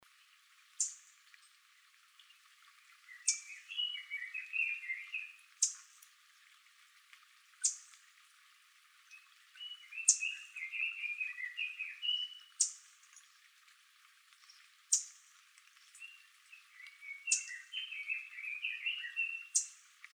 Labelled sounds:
Pale-throated Wren-Babbler (Spelaeornis kinneari)
- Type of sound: call
- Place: JIUWANSHAN Nature reserve Liuzhou Shi, Guangxi Zhuangzuzizhiqu, China
- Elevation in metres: 1600
- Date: 2020-06-19 11:00